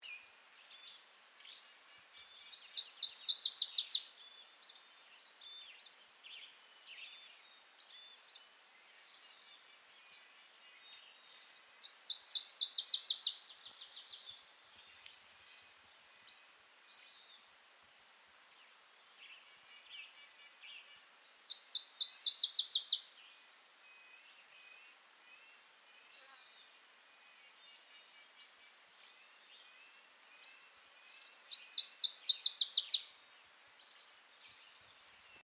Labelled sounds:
Nashville Warbler (Leiothlypis ruficapilla)
- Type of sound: song
- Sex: male
- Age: adult
- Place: Markleeville, Alpine County, California, United States
- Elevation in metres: 1900
- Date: 2020-06-19 06:00
- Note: about 7m away in riparian area within pine forest